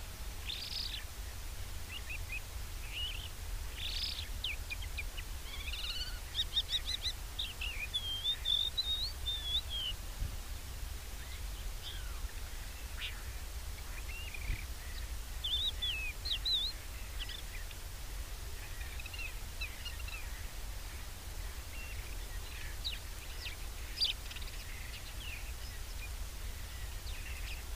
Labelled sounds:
Crested Lark (Galerida cristata)